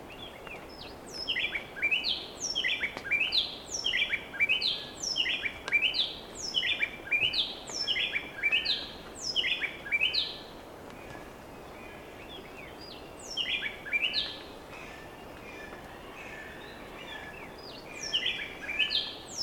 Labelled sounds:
Grey-breasted Wood Wren (Henicorhina leucophrys)